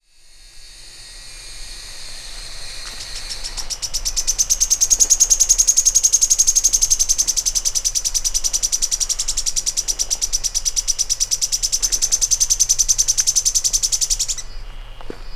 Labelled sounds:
Sharp-tailed Streamcreeper (Lochmias nematura)
- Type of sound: alarm call, song
- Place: Bela Vista de Minas, Minas Gerais, Brazil
- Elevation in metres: 700
- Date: 2016-02-01 12:00
- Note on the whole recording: ID 100% certain; no filter; 1m from the ground, 3m from mic; a couple near a stream (the other individual vocalizes in the end of the recording). Individual remained perched for a long time, moving around the bushes. Atlantic semi-deciduous forest. Recorded with ZOOM H5n and Sennheiser ME66 shotgun mic